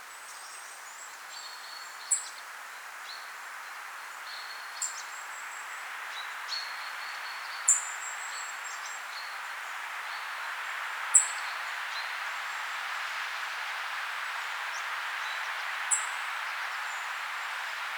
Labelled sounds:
Song Thrush (Turdus philomelos)
- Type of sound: flight call